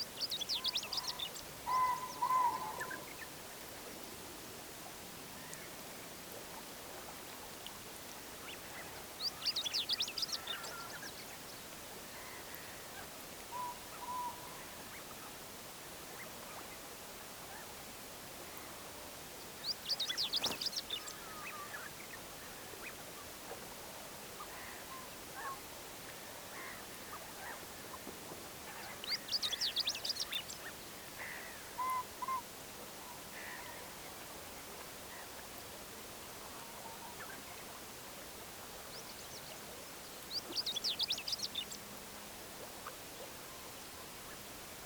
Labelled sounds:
Chestnut-eared Bunting (Emberiza fucata)
- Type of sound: song